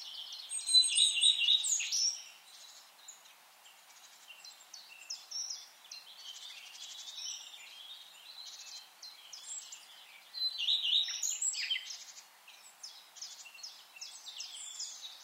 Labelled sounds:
Common Redstart (Phoenicurus phoenicurus)
- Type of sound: song